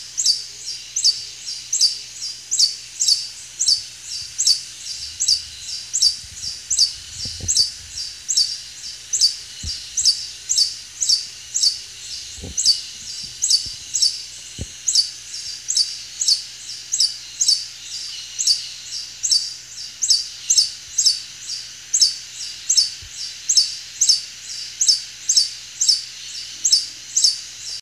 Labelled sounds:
Great-billed Hermit (Phaethornis malaris)
- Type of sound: song